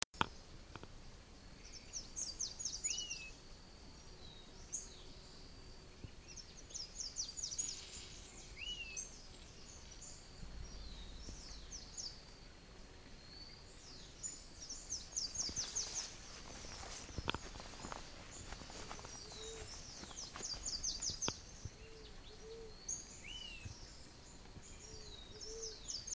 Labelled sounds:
Slate-throated Whitestart (Myioborus miniatus)
- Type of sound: song
- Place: Urpuma, Sandillani, PNN Cotapata, La Paz, Bolivia
- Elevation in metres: 1950